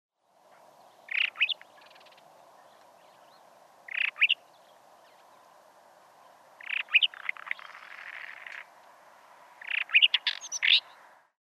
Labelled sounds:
Capped Wheatear (Oenanthe pileata)